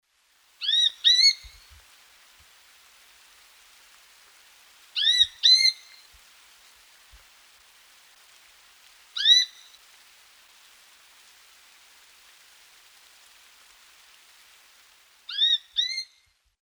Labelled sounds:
Rufous Spinetail (Synallaxis unirufa)
- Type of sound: song
- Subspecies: unirufa
- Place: Napo: upper Cordillera de los Huacamayos, Ecuador
- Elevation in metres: 2200